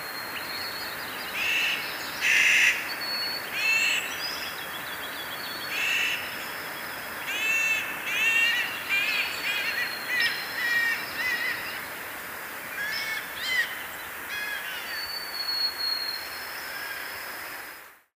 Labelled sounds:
Clark's Nutcracker (Nucifraga columbiana)
- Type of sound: call